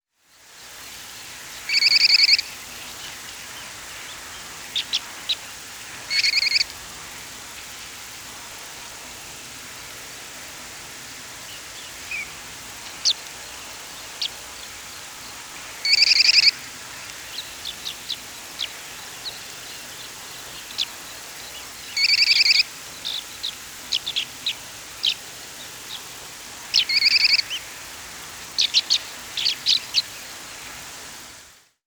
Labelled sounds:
Western Sandpiper (Calidris mauri)
- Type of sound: call
- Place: Tijuana Slough NWR, trail from south end of 5th street, Imperial Beach, California, United States
- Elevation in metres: 0
- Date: 2023-10-10 05:14
- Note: distant birds not seen in the dark